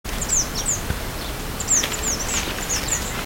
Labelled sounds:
Chestnut-vented Conebill (Conirostrum speciosum)
- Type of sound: call, song
- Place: Viçosa, Minas Gerais, Brazil
- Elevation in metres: 800
- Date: 2011-06-11 10:00